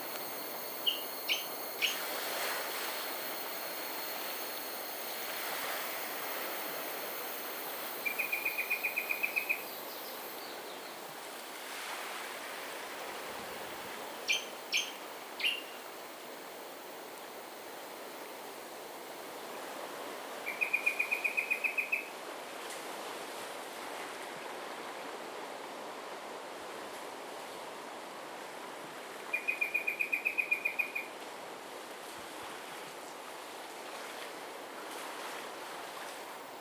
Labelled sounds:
Grey-eared Honeyeater (Lichmera incana)
- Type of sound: song